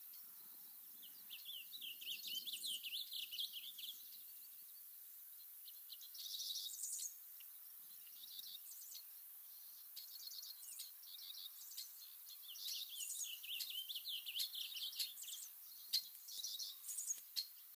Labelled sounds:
Blue Grosbeak (Passerina caerulea)
- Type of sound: song
- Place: Midewin Tallgrass Prairie, Will County, Illinois, United States
- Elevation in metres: 190
- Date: 2015-06-25 12:30